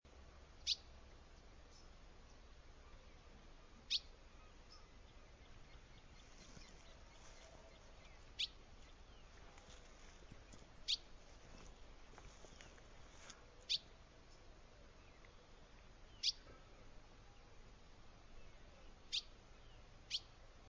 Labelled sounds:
Ultramarine Grosbeak (Cyanoloxia brissonii)
- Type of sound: call
- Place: La Cabral, Santa Fe, Argentina
- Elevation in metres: 70
- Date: 2016-05-21 09:00